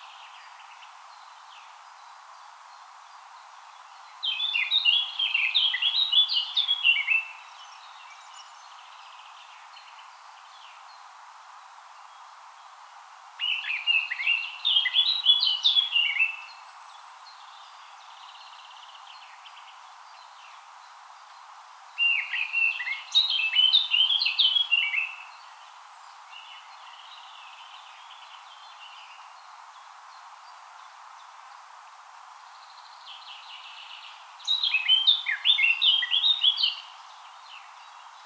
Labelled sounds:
Eurasian Blackcap (Sylvia atricapilla)
- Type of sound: song